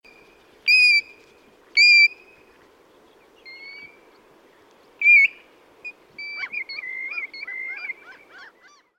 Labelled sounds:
European Golden Plover (Pluvialis apricaria)
- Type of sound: flight call, song
- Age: adult
- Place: Lierne, Trøndelag, Norway
- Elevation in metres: 340
- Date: 2020-05-20 18:30